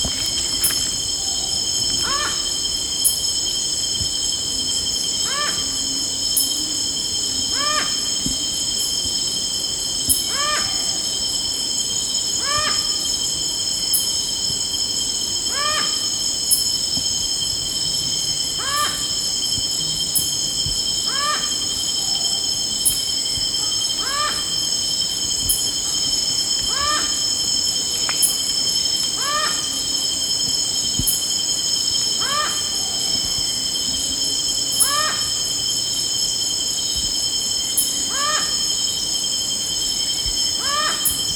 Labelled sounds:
Brown Hawk-Owl (Ninox scutulata)
- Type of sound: call
- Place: Cát Tiên National Park, Vietnam
- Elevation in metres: 130
- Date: 2023-03-04 18:50